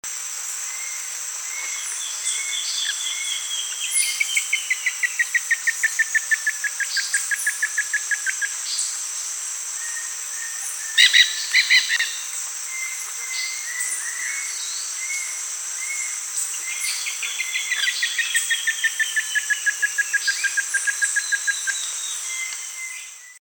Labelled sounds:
Elegant Woodcreeper (Xiphorhynchus elegans)
- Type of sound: song
- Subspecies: juruanus
- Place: Humaitá, AM. Sítio Boa Fé, Brazil
- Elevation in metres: 80
- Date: 2003-03-26 09:10